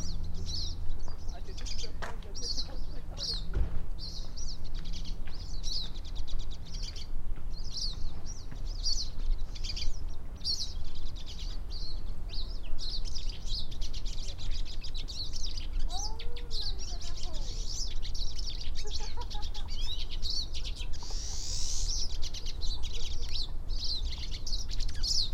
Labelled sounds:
Pine Siskin (Spinus pinus)